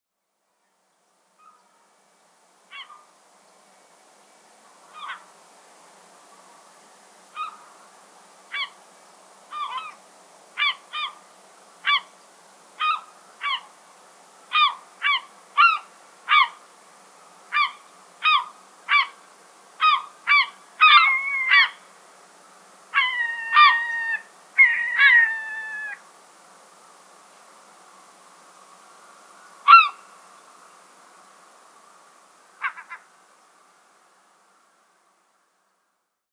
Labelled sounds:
Lesser Black-backed Gull (Larus fuscus)
- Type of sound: call, nocturnal flight call
- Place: Ida Gerhard, Netherlands
- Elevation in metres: 10
- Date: 2022-03-15 02:15